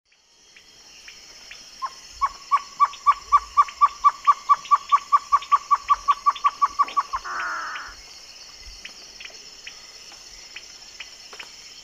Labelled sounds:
Great Antshrike (Taraba major)
- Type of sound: song
- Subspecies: melanurus
- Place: Orellana: Laguna Añangu ('Napo Wildlife Center'), s-bank Río Napo, Ecuador
- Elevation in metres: 225